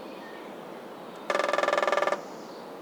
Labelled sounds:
Northern Flicker (Colaptes auratus)
- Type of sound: drumming
- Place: Arvada, Jefferson County, Colorado, United States
- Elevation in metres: 1700
- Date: 2014-05-31 06:00
- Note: Bird seen drumming on a metal roofing vent cover